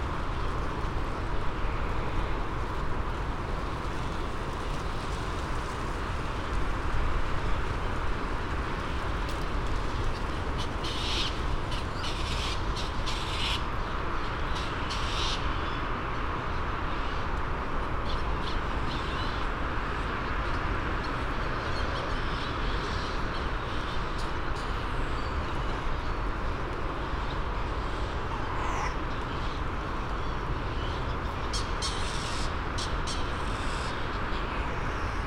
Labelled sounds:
Bonin Petrel (Pterodroma hypoleuca)